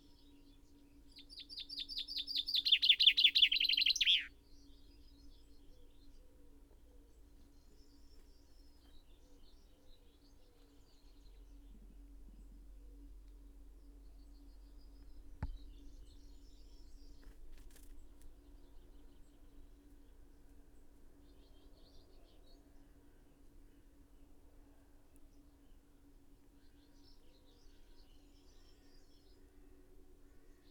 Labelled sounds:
Common Chaffinch (Fringilla coelebs)
- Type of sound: song